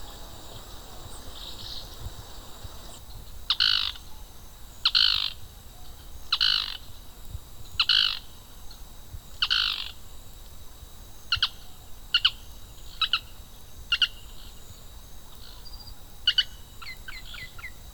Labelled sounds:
Dusky Antbird (Cercomacroides tyrannina)
- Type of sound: call